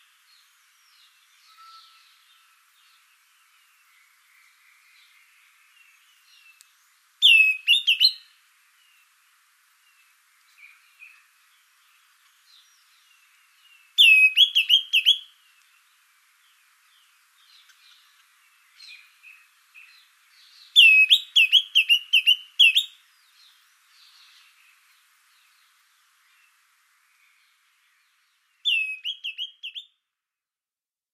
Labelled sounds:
Greenish Schiffornis (Schiffornis virescens)
- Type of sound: song